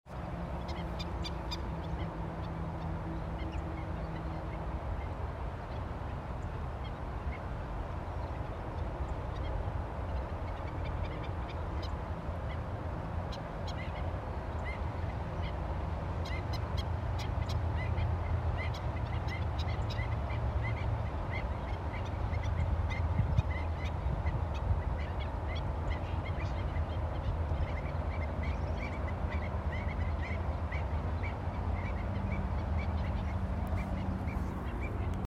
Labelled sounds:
Black-necked Stilt (Himantopus mexicanus)
- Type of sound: call
- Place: Long Beach, Los Angeles County, California, United States
- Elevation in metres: 10
- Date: 2022-08-28 07:30